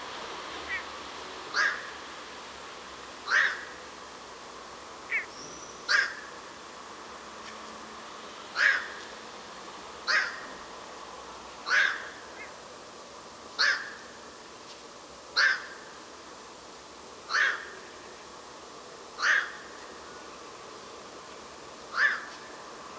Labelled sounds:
Little Bittern (Ixobrychus minutus)
- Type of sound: nocturnal flight call
- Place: Premià de Mar, Spain
- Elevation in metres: 0
- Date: 2021-04-24 22:30